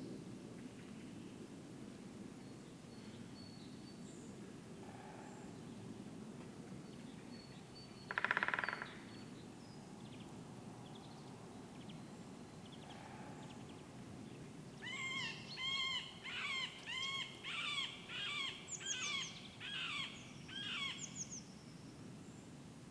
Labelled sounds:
Middle Spotted Woodpecker (Dendrocoptes medius)
- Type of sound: song